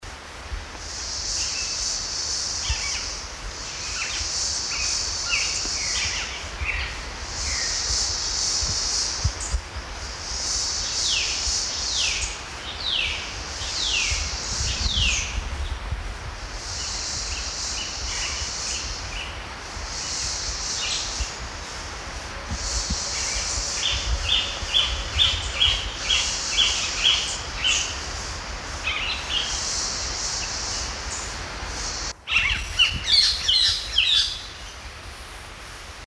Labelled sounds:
Makira Cicadabird (Edolisoma salomonis)
- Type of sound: call
- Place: Baranaigasi Ridge, Makira, Solomon Islands
- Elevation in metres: 900
- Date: 2006-12-02 10:30
- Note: Not seen. Tape ref. B 644, 650, 652